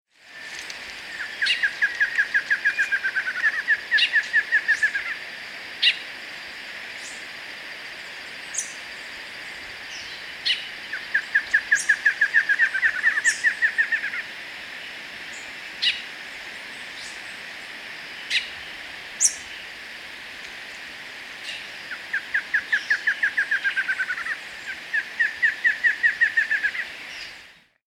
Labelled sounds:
Bar-crested Antshrike (Thamnophilus multistriatus)
- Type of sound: song
- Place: PN Tatamá, Montezuma trail near Pueblo Rico, Risaralda, Colombia
- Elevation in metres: 1600
- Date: 2010-01-02 06:15